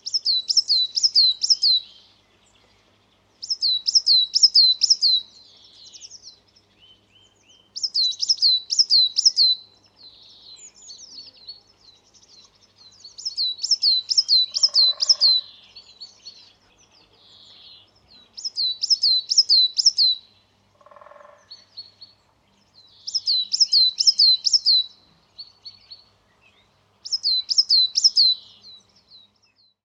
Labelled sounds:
Coal Tit (Periparus ater)
- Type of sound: song